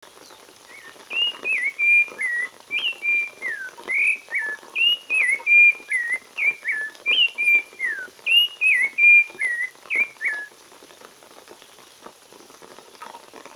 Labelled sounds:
Rufous-bellied Thrush (Turdus rufiventris)
- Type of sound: song
- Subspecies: rufiventris
- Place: Pelotas, Pelotas, Rio Grande do Sul, Brazil
- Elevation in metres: 0
- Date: 2015-10-08 05:30